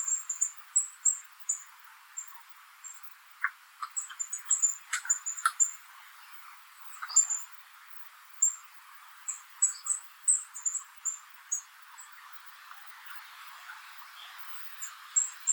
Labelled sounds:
Long-tailed Tit (Aegithalos caudatus)
- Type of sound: call